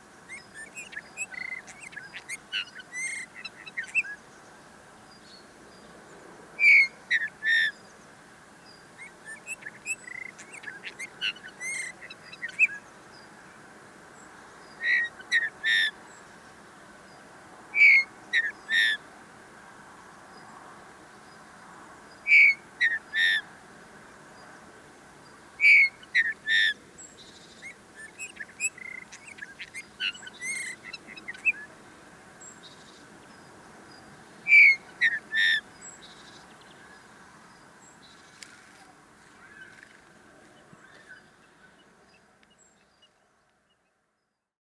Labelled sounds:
Eurasian Bullfinch (Pyrrhula pyrrhula)
- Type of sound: song